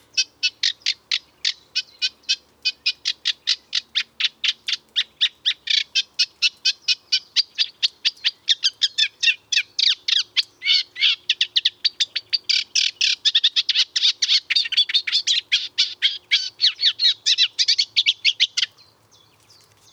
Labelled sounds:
Eurasian Reed Warbler (Acrocephalus scirpaceus)
- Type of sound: song